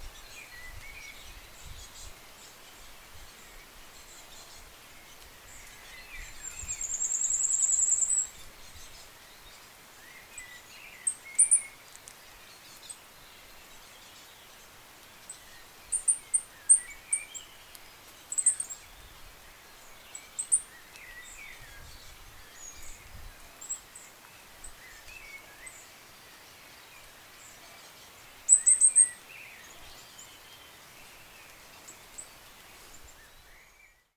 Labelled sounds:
Common Firecrest (Regulus ignicapilla)